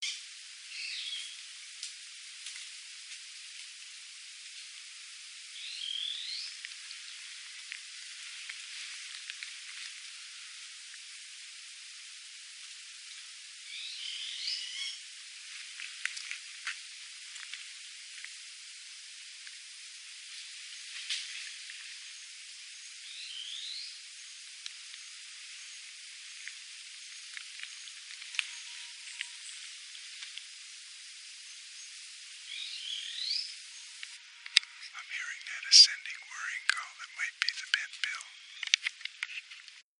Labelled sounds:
Spot-breasted Wren (Pheugopedius maculipectus)
- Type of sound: song
- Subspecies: canobrunneus
- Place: Indian Creek., Orange Walk, Belize
- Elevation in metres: 20
- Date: 2014-01-01 10:30
- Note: Recording modified - high pass filter at 2200Hz, 24db. Amplified 12db. Calls at 1, 6, 14, 23, 33 seconds. Call a rising trill